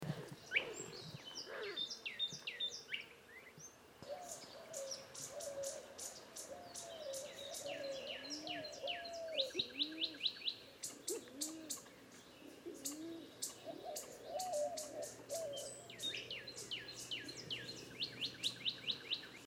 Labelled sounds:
Band-tailed Pigeon (Patagioenas fasciata)
- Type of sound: call, song
- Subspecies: fasciata
- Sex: male, uncertain
- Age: adult
- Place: Portal, Arizona, United States
- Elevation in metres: 1400
- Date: 2020-05-30 06:30
- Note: several harsh interaction calls at the start, then interval altered at 0:04 by 1:26 for one song closing with very faint growls, probably by a different bird among the dozens present